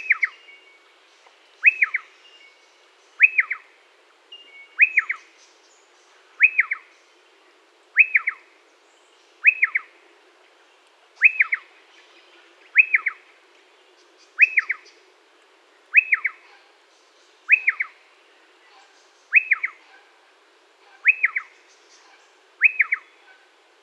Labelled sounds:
Striated Pardalote (Pardalotus striatus)
- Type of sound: song